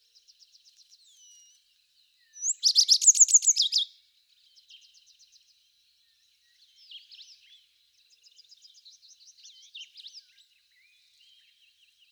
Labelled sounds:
Oaxaca Sparrow (Aimophila notosticta)
- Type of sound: song